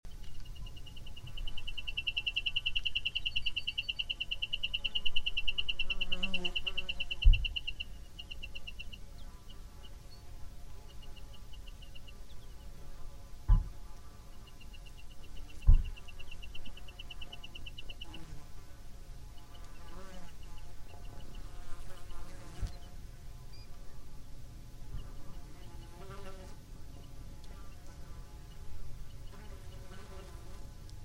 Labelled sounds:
Cricket Warbler (Spiloptila clamans)
- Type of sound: song
- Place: Oued Jenna, Aousserd road, Morocco
- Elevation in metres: 280
- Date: 2017-03-11 08:30
- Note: Song from a male in Acacia parkland with scattered scrub and grasses (different individual to those in XC360366 and XC360569)